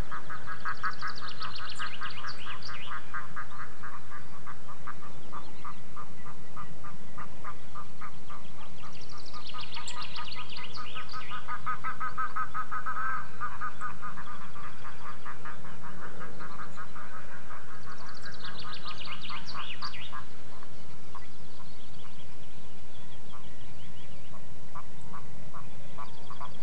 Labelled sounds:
Red-throated Loon (Gavia stellata)